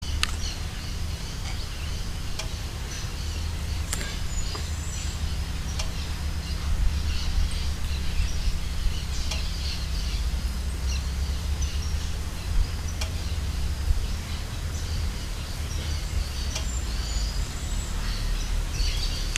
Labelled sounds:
White-browed Blackbird (Leistes superciliaris)
- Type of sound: song
- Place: Iporá, State of Goiás, Brazil
- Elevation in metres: 600
- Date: 2023-01-16 08:05
- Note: Royal Road. Edge of the urban zone